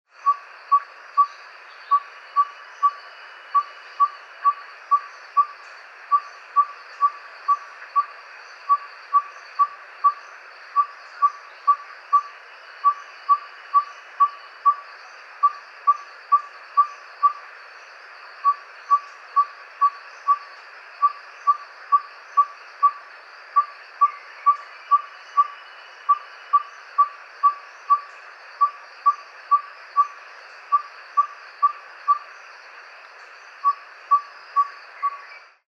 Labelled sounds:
Yellow-rumped Tinkerbird (Pogoniulus bilineatus)
- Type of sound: song
- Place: Mutinondo Wilderness area, Northern Province, Zambia
- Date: 2017-12-14 05:30